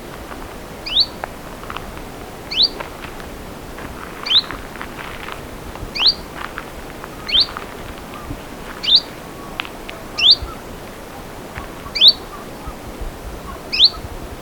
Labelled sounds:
Canary Islands Chiffchaff (Phylloscopus canariensis)
- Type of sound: call
- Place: La Caldera, Aguamansa (La Orotava), Tenerife, Canary Islands, Spain
- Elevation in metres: 1200
- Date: 2001-06-27